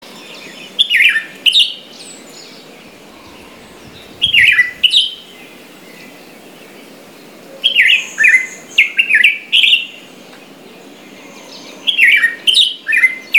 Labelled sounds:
Red-whiskered Bulbul (Pycnonotus jocosus)
- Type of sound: song
- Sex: male
- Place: Curepipe, Plaines Wilhems, Mauritius
- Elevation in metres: 600
- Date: 2014-12-09 09:00